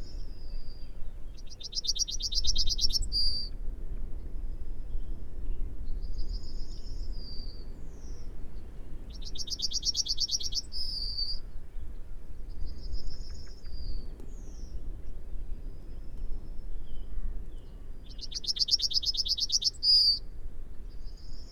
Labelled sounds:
Yellowhammer (Emberiza citrinella)
- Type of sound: song